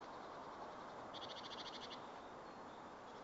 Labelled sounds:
Great Tit (Parus major)
- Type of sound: call
- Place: Russian Federation Cheboksary, gorod Cheboksary, Chuvashia, Russian Federation
- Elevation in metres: 180
- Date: 2013-03-23 10:00